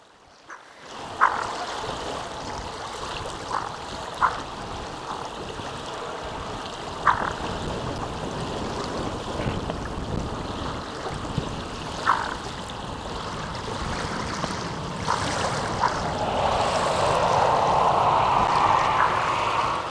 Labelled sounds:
Greater Scaup (Aythya marila)
- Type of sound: call
- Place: Skútustaðir, Northeastern Region, Iceland
- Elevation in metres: 280
- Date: 2018-07-31 06:00